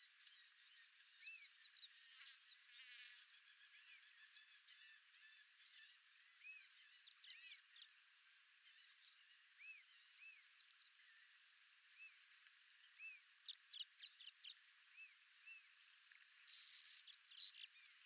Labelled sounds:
Savannah Sparrow (Passerculus sandwichensis)
- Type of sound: song